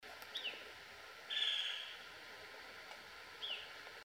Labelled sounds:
Crimson-mantled Woodpecker (Colaptes rivolii)